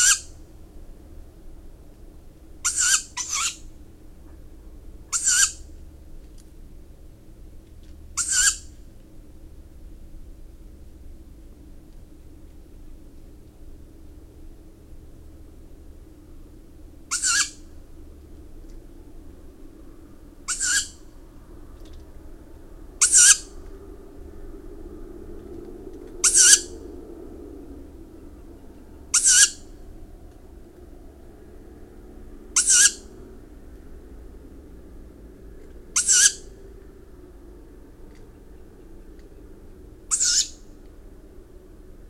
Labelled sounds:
Tawny Owl (Strix aluco)
- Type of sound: begging call